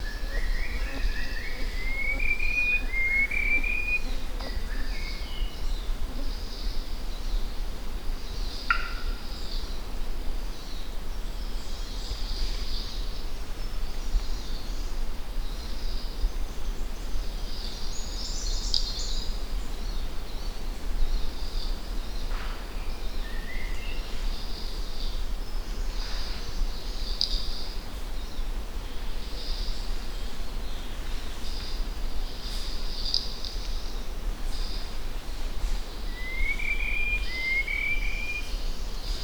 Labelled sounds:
Forest Rock Thrush (Monticola sharpei)
- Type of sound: song
- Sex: male
- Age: adult
- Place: Bemanevika, Bealanana District, Mahajanga Province, Madagascar
- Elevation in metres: 1600
- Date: 2020-12-02 10:22